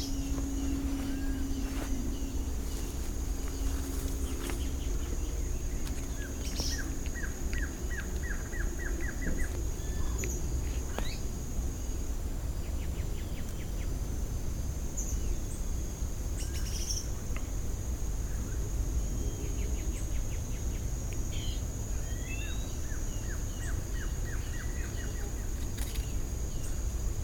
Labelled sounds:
Violaceous Euphonia (Euphonia violacea)
- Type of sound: call